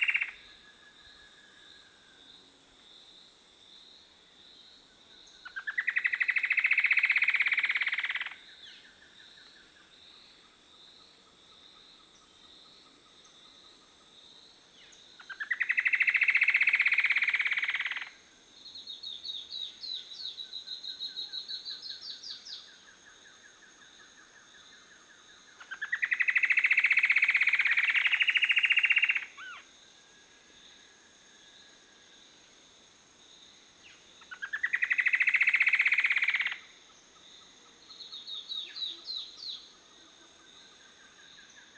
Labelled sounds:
Plumbeous Antbird (Myrmelastes hyperythrus)
- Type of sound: song